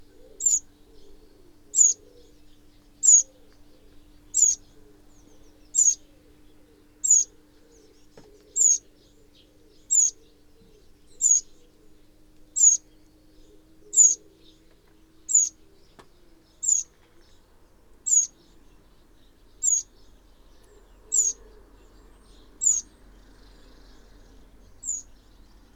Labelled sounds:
Eurasian Wren (Troglodytes troglodytes)
- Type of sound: begging call, call
- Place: Ryedale District (near Helperthorpe), North Yorkshire, England, United Kingdom
- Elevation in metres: 80
- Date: 2014-07-20 08:24